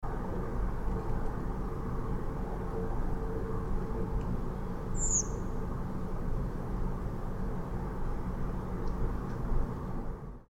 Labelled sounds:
Redwing (Turdus iliacus)
- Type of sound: nocturnal flight call
- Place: Pihlajamäki, Helsinki, Uusimaa, Finland
- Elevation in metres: 40
- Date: 2024-04-02 00:26